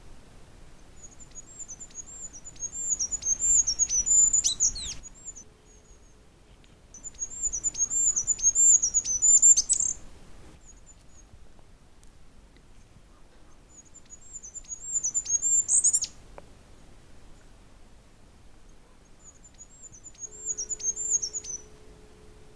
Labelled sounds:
Goldcrest (Regulus regulus)
- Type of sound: song